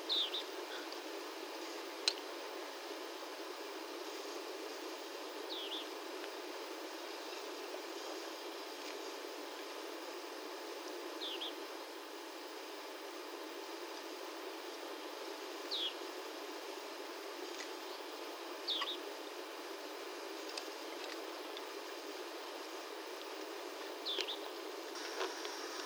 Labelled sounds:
Grey-crowned Yellowthroat (Geothlypis poliocephala)